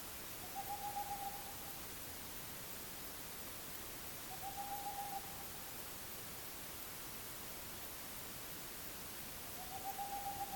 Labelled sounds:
Boreal Owl (Aegolius funereus)
- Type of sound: song